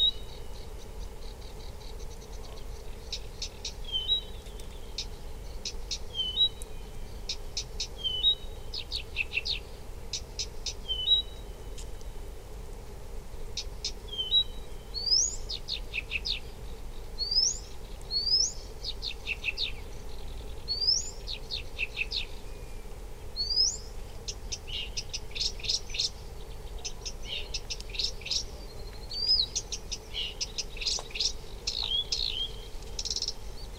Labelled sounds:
Blyth's Reed Warbler (Acrocephalus dumetorum)